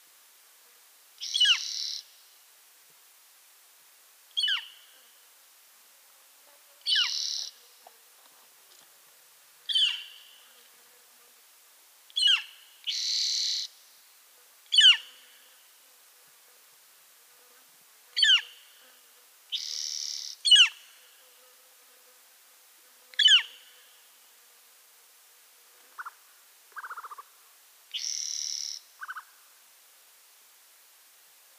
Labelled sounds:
Northern Flicker (Colaptes auratus)
- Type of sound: call